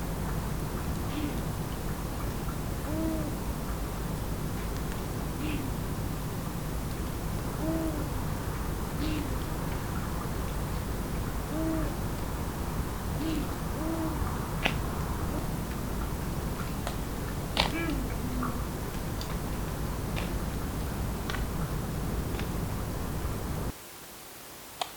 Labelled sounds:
Long-eared Owl (Asio otus)